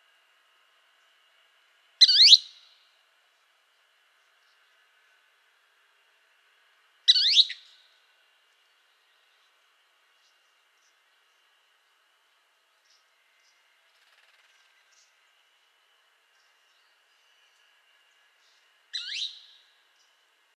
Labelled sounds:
Thick-billed Kingbird (Tyrannus crassirostris)
- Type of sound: call